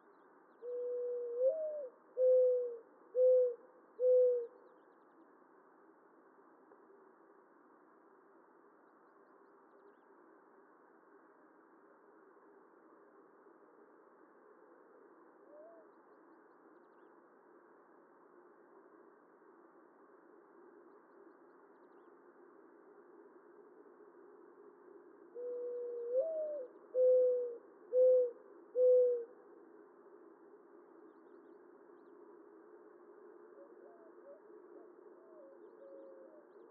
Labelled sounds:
Mourning Dove (Zenaida macroura)